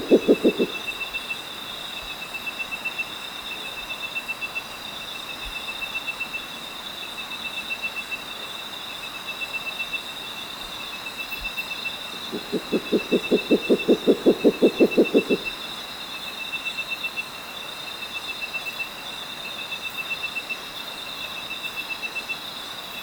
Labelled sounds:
Spectacled Owl (Pulsatrix perspicillata)